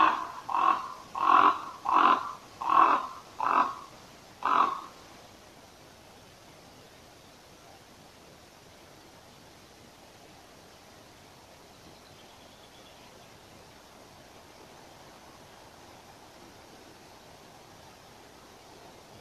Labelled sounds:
Northern Raven (Corvus corax)
- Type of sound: call